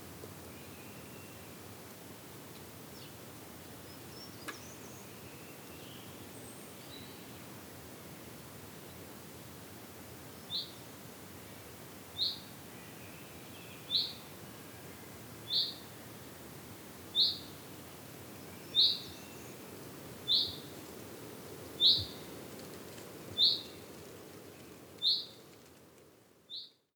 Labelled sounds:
Common Chaffinch (Fringilla coelebs)